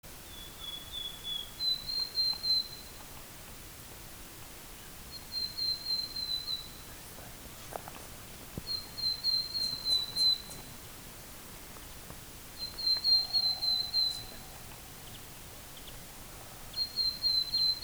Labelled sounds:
Willow Tit (Poecile montanus)
- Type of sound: song
- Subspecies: borealis
- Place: Kilemarskiy rayon, Respublika Mariy El, Russian Federation
- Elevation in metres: 90
- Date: 2016-04-02 06:30